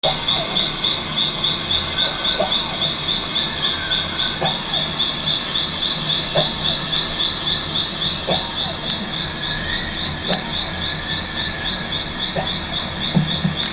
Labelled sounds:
Blue-billed Curassow (Crax alberti)
- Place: Colombia Puerto Boyaca, departamento boyaca, Colombia
- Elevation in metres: 1200
- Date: 2011-03-15 08:00